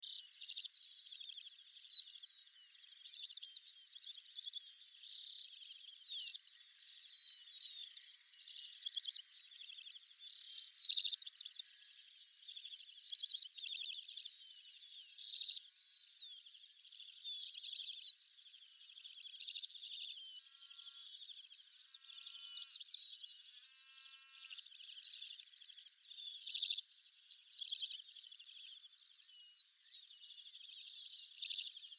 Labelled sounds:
Grasshopper Sparrow (Ammodramus savannarum)
- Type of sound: song
- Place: Tallgrass Prairie National Preserve, Chase County, Kansas, United States
- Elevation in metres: 380
- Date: 2023-05-24 06:59